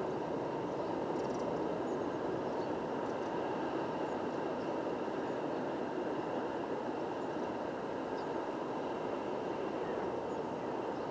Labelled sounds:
Long-tailed Tit (Aegithalos caudatus)